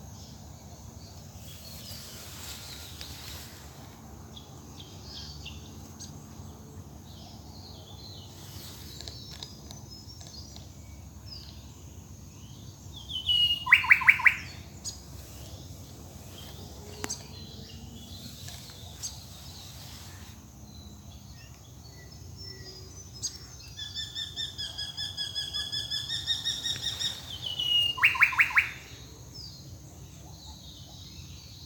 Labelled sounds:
Rufous Shrikethrush (Colluricincla rufogaster)
- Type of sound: song